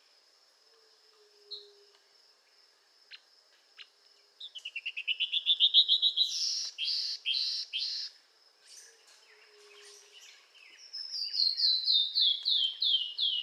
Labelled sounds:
Canyon Wren (Catherpes mexicanus)